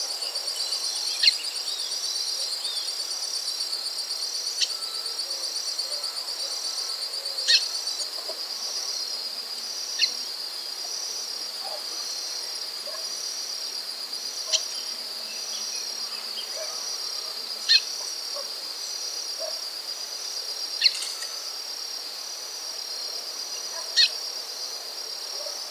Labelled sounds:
Cinnamon Tanager (Schistochlamys ruficapillus)
- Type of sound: call
- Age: adult
- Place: Campo Mourão, estado do Paraná., Brazil
- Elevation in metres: 500
- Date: 2022-05-14 11:30